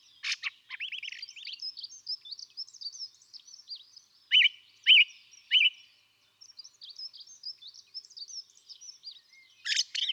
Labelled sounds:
Ring Ouzel (Turdus torquatus)
- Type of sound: song, song with outbursts
- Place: Parc naturel régional du Vercors (near Lans-en-Vercors), Isere, Auvergne-Rhône-Alpes, France
- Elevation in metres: 1700
- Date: 2022-05-26 07:00